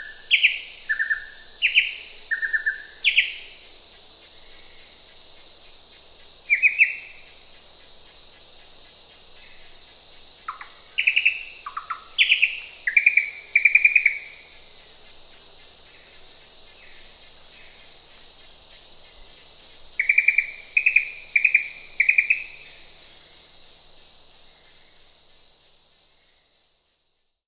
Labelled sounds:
Greater Racket-tailed Drongo (Dicrurus paradiseus)
- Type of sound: song